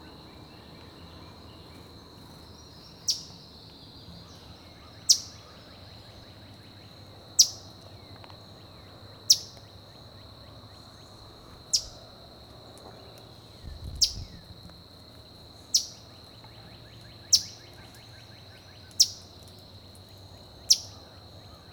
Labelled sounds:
Swainson's Warbler (Limnothlypis swainsonii)
- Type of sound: call, song
- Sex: male
- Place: 4 (near Shongaloo), Webster Parish, Louisiana. Leton quad survey, United States
- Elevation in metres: 50
- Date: 2013-07-03 06:54
- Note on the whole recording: DUPLICATE of XC215796 ! Breeding/ territ. Two songs at 0:44 and 1:08 Brief playback. Second of 6 total SWWA for day. Adjacent Bayou Dorcheat